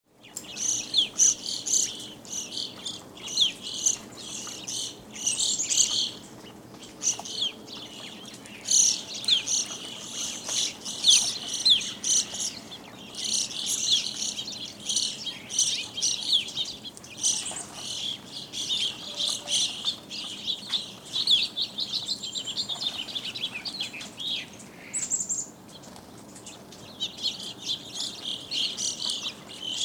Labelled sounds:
Evening Grosbeak (Hesperiphona vespertina)
- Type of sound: song
- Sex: male
- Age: adult
- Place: Greater Vancouver A (near Vancouver), Metro Vancouver, British Columbia, Canada
- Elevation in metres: 90
- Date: 1991-01-05 08:00
- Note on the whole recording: Two Sennheiser mics. with Marantz cassette recorder